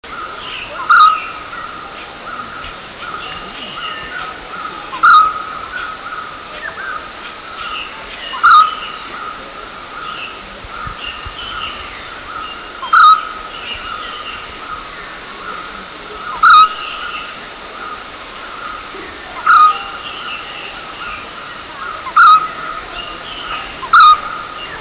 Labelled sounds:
Yellow-fronted Barbet (Psilopogon flavifrons)
- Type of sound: song
- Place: Kudawa area, Sri Lanka
- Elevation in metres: 200
- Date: 2007-03-05 12:00
- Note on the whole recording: One in small tree in Kudawa Village